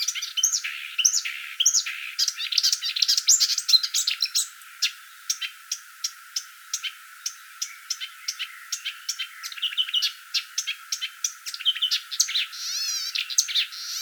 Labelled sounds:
Marsh Warbler (Acrocephalus palustris)